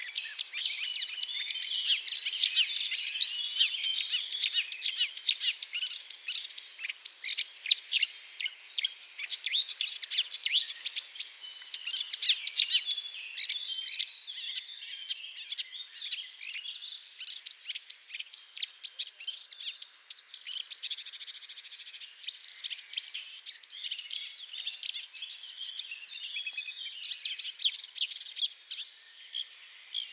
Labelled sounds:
Marsh Warbler (Acrocephalus palustris)
- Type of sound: imitative song, mimicry, song
- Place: Dampierre-en-Yvelines, Yvelines, Île-de-France, France
- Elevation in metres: 100
- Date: 2019-05-31 08:30